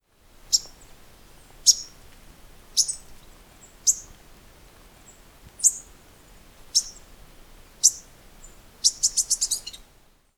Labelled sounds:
Metallic-green Tanager (Tangara labradorides)
- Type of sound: call, song
- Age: adult
- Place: Mindo, Pichincha, Ecuador
- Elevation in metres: 2050
- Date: 2020-02-17 09:00